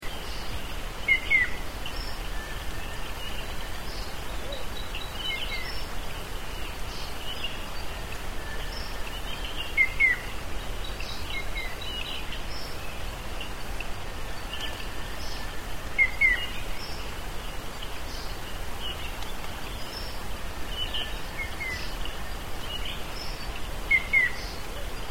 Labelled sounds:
Bolivian Antpitta (Grallaria cochabambae)
- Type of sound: song
- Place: Cotapata Trail (behind the petrol station), La Paz, Bolivia
- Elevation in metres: 2950
- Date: 1993-11-09 5:30
- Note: Two birds. ( Originally ID'd by Sjoerd as 'cochabambae'. WP)